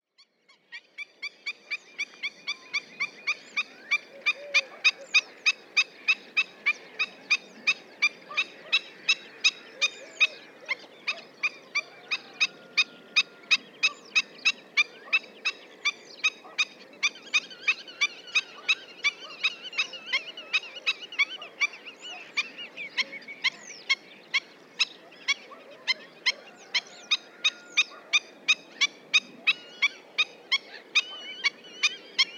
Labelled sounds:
Black-winged Stilt (Himantopus himantopus)
- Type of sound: call
- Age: adult
- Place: Arrondissement des Sables-d'Olonne (near La Barre-de-Monts), Vendée, Pays de la Loire, France
- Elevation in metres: 0
- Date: 2022-04-21 08:17